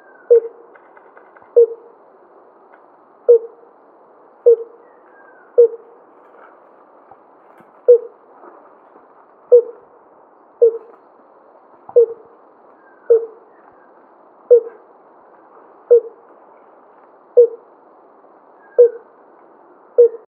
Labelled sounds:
Short-legged Ground Roller (Brachypteracias leptosomus)
- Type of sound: song